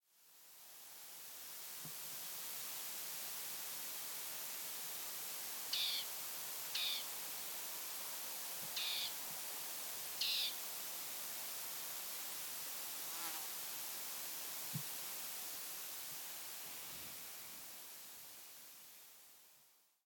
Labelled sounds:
Dartford Warbler (Curruca undata)
- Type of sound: alarm call
- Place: Canedo, Ribeira de Pena, Vila Real, Portugal
- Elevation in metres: 700
- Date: 2021-01-18 14:30